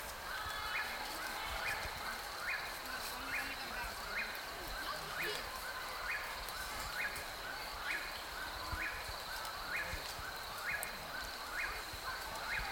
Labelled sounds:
Eastern Whip-poor-will (Antrostomus vociferus)
- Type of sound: song
- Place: Ten Mile River Scout Reservation, Narrowsburg, Tusten, New York, United States
- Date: 2016-05-13 19:45